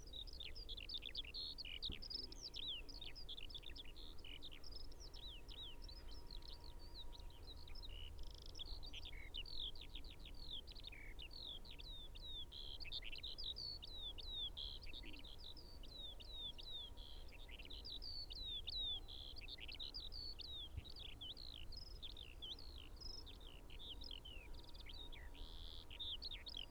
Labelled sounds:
Eurasian Skylark (Alauda arvensis)
- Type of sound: song